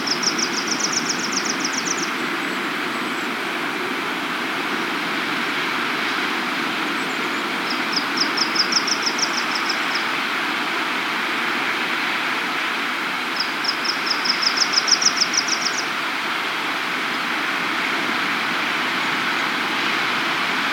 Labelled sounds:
European Rock Pipit (Anthus petrosus)
- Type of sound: flight call